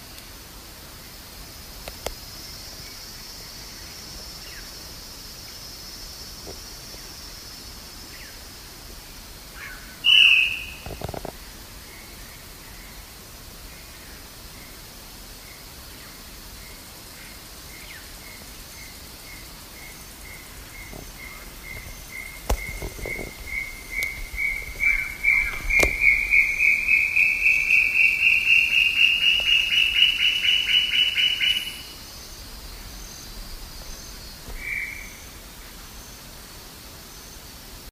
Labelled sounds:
Brown Tinamou (Crypturellus obsoletus)
- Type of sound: song